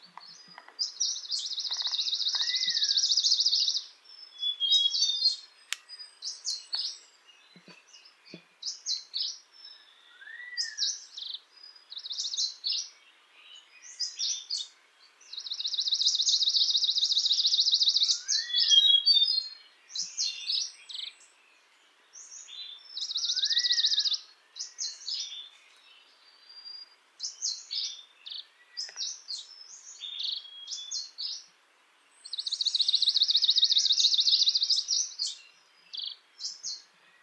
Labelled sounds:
Emei Leaf Warbler (Phylloscopus emeiensis)
- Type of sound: song
- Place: Nanling NNR, Shaoguan, Guangdong, China
- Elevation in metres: 1400
- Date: 2001-04-29 17:30
- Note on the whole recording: Mixed conifer and evergreen broadleaf shrubland. Normalised, 8dB NR, 12dB HP 1kHz